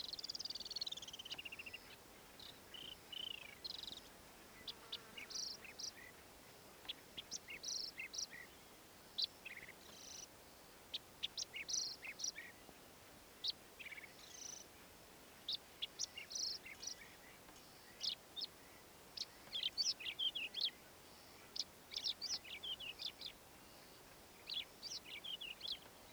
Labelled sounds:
Melodious Lark (Mirafra cheniana)
- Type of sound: call